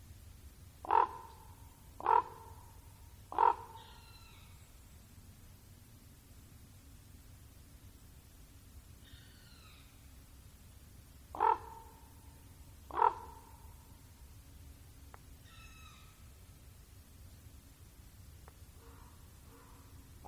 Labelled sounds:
Northern Raven (Corvus corax)
- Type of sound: call